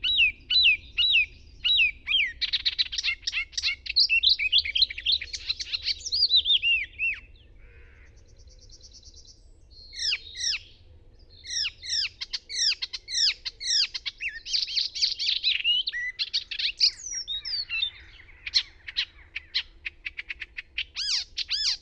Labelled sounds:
Icterine Warbler (Hippolais icterina)